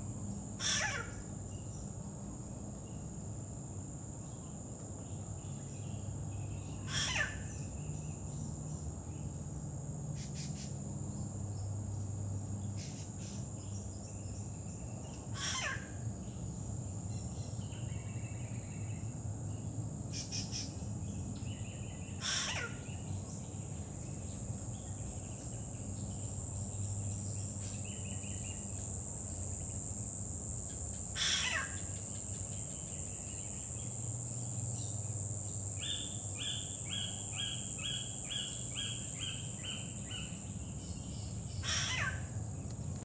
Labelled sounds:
Green Oriole (Oriolus flavocinctus)
- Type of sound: call